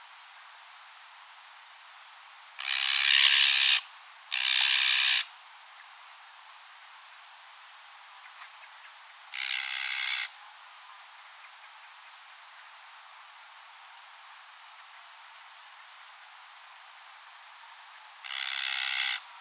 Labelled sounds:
Iberian Magpie (Cyanopica cooki)
- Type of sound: call